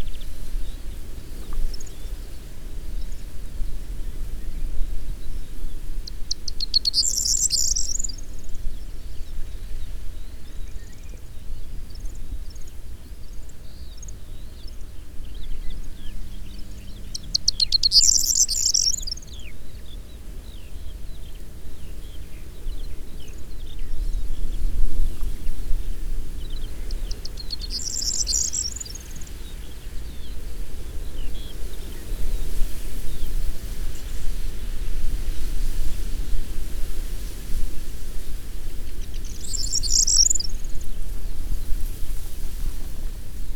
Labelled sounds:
Corn Bunting (Emberiza calandra)
- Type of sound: song